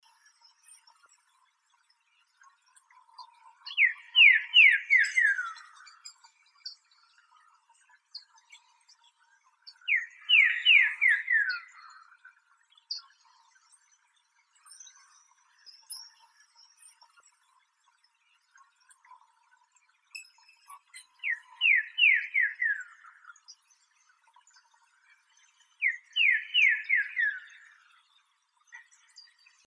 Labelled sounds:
Blue-grey Saltator (Saltator coerulescens)
- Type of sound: song, gutural sound
- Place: Finca San Jorge, Morelia/Caquetá, Colombia
- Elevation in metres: 240
- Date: 2020-08-15 16:30